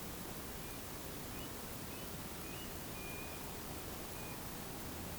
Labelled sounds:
Eurasian Stone-curlew (Burhinus oedicnemus)
- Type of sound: flight call, nocturnal flight call
- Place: Chavenay, Yvelines, Île-de-France, France
- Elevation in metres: 80
- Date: 2020-04-04 03:00